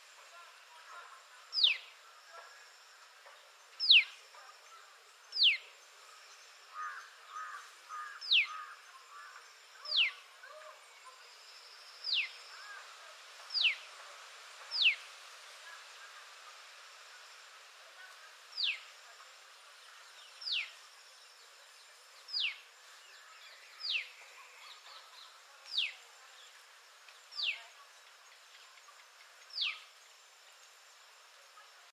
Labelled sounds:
Common Tailorbird (Orthotomus sutorius)